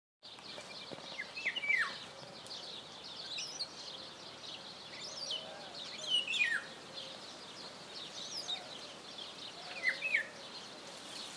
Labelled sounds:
Eurasian Golden Oriole (Oriolus oriolus)
- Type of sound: song
- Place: Al Jahra, Kuwait
- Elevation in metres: 60
- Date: 2015-05-04 11:00